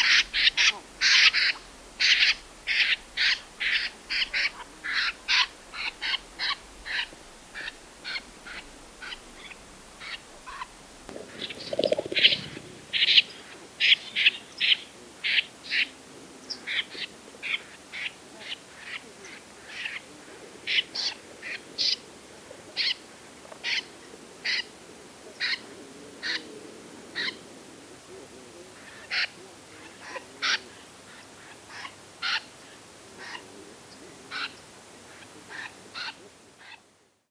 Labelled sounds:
Common Snipe (Gallinago gallinago)
- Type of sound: flight call